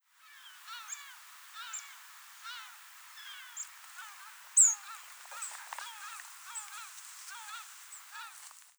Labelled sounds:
Olive-backed Pipit (Anthus hodgsoni)
- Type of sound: flight call
- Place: Lampedusa, Libero consorzio comunale di Agrigento, Sicilia, Italy
- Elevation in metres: 10
- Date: 2022-10-29 07:56